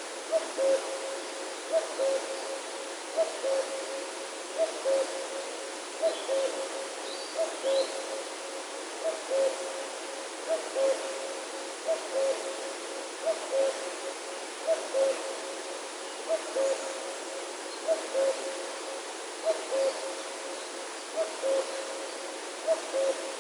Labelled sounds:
Common Cuckoo (Cuculus canorus)
- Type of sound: song